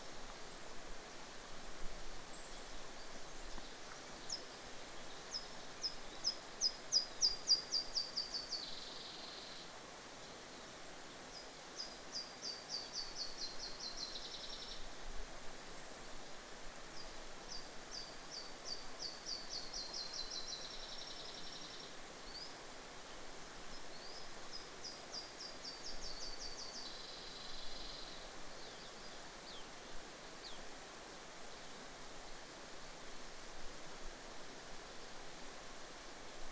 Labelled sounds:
Knysna Warbler (Bradypterus sylvaticus)
- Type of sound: song